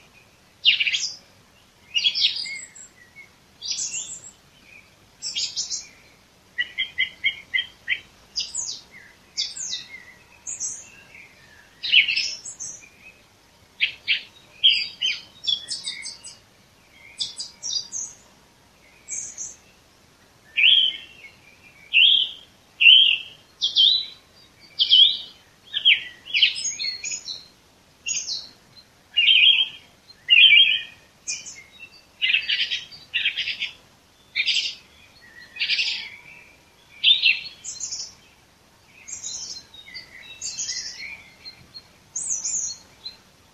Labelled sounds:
Song Thrush (Turdus philomelos)